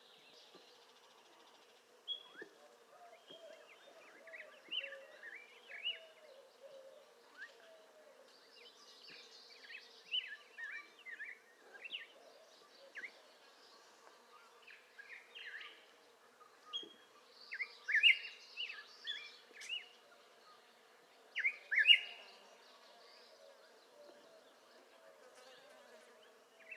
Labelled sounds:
Streak-backed Oriole (Icterus pustulatus)